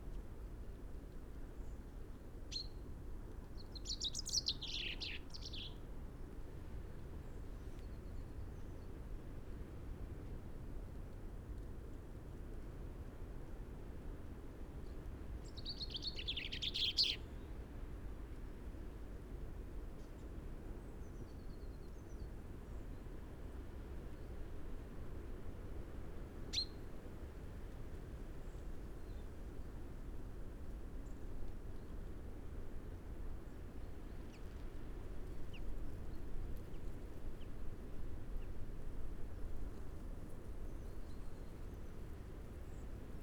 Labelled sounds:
Common Chaffinch (Fringilla coelebs)
- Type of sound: call, song
- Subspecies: coelebs
- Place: Great Britain (near West Lutton), North Yorkshire, England, United Kingdom
- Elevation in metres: 90
- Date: 2020-01-28 07:31